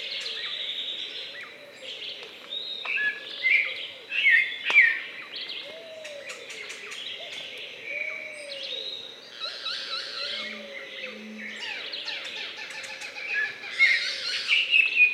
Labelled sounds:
Red-crowned Ant Tanager (Habia rubica)